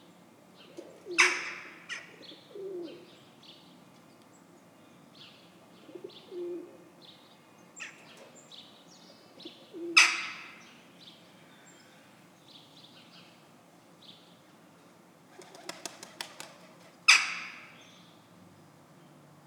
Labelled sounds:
Western Jackdaw (Coloeus monedula)
- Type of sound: call